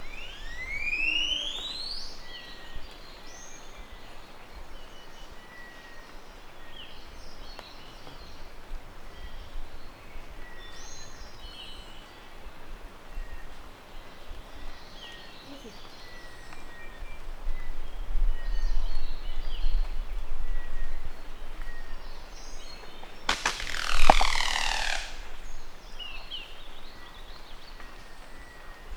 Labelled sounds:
Highland Guan (Penelopina nigra)
- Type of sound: call, flight call
- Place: Biotopo del Quetzal, Guatemala
- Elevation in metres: 1600
- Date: 2013-06-09 05:00